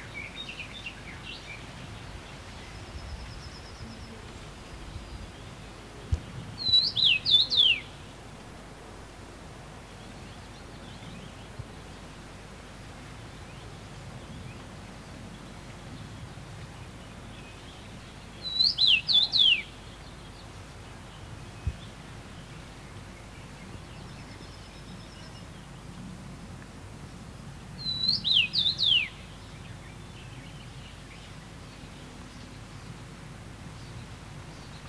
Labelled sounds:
Common Rosefinch (Carpodacus erythrinus)
- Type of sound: song